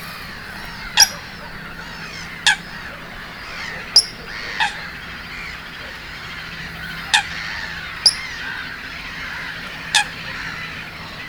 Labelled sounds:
Eurasian Coot (Fulica atra)